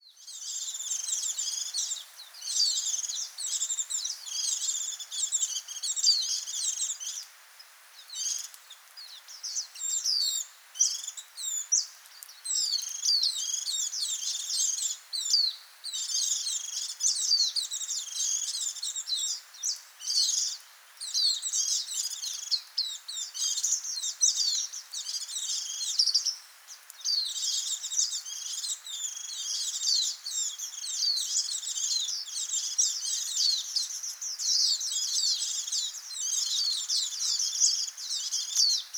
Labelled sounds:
Chestnut-flanked White-eye (Zosterops erythropleurus)
- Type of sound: call, subsong
- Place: Sun Ju Viewpoint, Doi Lang, Thailand
- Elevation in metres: 2100
- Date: 2021-12-24 10:30